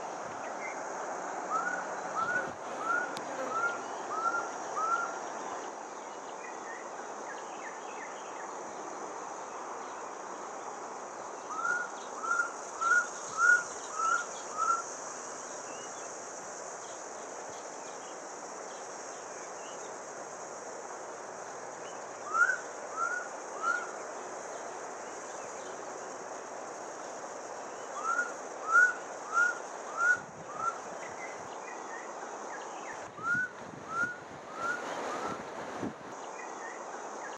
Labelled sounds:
Common Scimitarbill (Rhinopomastus cyanomelas)
- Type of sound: call
- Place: Burgersdorp, Drakensberg District, Eastern Cape, South Africa
- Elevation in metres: 1200
- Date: 2018-12-09 11:30